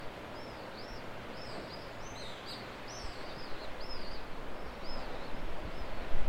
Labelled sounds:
Common Swift (Apus apus)
- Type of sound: call
- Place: Baix Empordà (near Begur), Girona, Catalunya, Spain
- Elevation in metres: 90
- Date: 2020-07-05 11:30